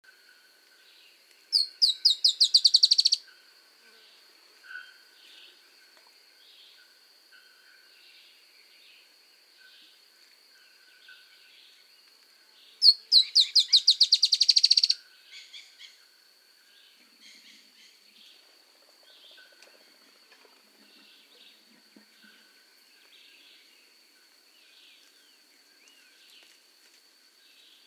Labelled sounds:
Dusky-tailed Antbird (Drymophila malura)
- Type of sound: song
- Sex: male
- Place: Estrada da Graciosa, Paraná state, Brazil
- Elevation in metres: 850
- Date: 2002-12-02 08:31
- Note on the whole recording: Montane forest - in fairly open, thin-stemmed bamboo